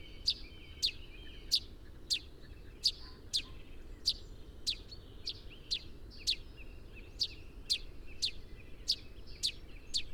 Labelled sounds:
Eurasian Tree Sparrow (Passer montanus)
- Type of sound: call
- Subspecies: montanus
- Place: Ryedale District, (near West Lutton), North Yorkshire, England, United Kingdom
- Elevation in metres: 100
- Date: 2019-04-08 07:31